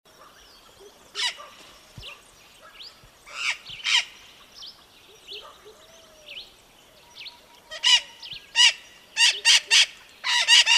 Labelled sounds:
White-fronted Amazon (Amazona albifrons)
- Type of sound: song
- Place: Finca Daniel, Costa Rica
- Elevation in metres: 600
- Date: 2002-07-16
- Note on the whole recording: a flock conversing